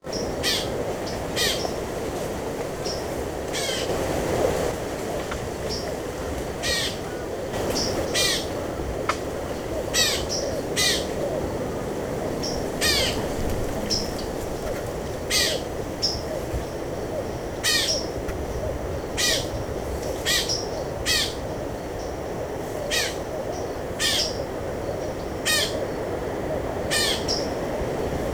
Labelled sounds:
Grey Catbird (Dumetella carolinensis)
- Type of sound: call
- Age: adult
- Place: Localidad Sendero Manglar al Este de Sisal, Mexico
- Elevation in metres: 0
- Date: 2024-01-21 08:30